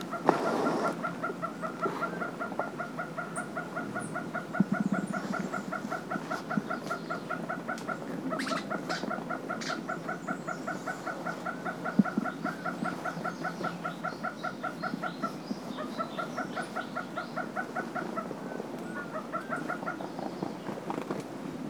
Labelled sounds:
Utcubamba Tapaculo (Scytalopus intermedius)
- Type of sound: song
- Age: adult
- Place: Cresta San Lorenzo, Amazonas, Peru
- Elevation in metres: 3100
- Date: 2022-11-17 08:30